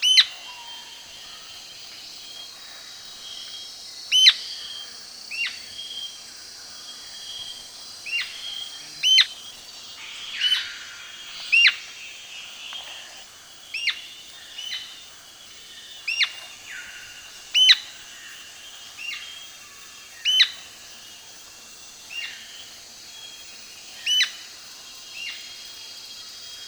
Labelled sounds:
Amazonian Royal Flycatcher (Onychorhynchus coronatus)
- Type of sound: call